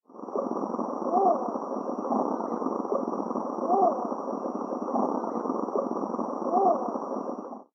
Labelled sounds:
Least Bittern (Ixobrychus exilis)
- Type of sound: call
- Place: Caño Colorado, Monagas, Venezuela
- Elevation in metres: 0
- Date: 1994-08-25
- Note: ID certainty 100%. (Archiv. tape 10 side B track 34 seq. A)